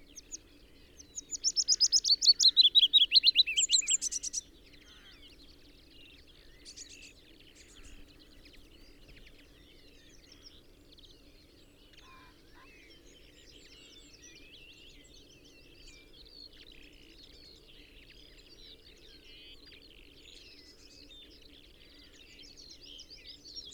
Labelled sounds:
Willow Warbler (Phylloscopus trochilus)
- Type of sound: song